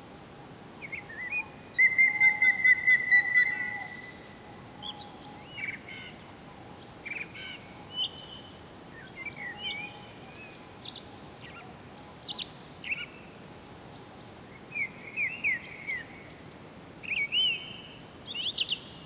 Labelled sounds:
Grey-headed Woodpecker (Picus canus)